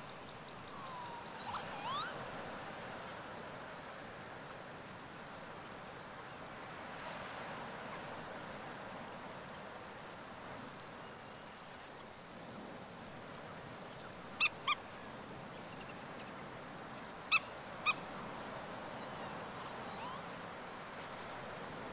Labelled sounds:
Northern Lapwing (Vanellus vanellus)
- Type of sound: nocturnal flight call